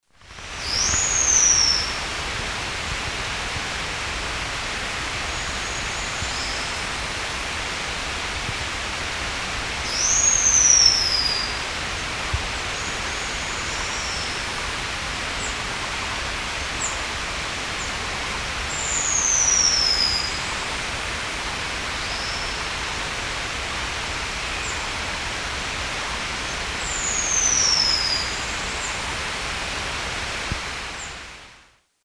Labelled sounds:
Taiwan Whistling Thrush (Myophonus insularis)
- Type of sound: call
- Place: Yunsen Waterfall, Sansia Township, Taipei County, Taiwan
- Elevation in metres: 450
- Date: 2009-04-15 09:45